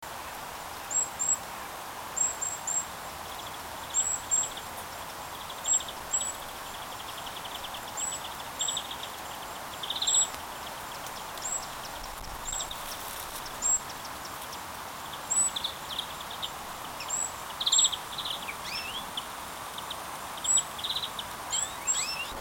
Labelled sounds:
Goldcrest (Regulus regulus)
- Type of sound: call
- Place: Woking, Surrey, England, United Kingdom